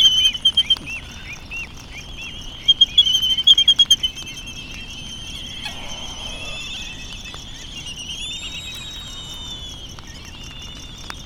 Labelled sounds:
Laysan Albatross (Phoebastria immutabilis)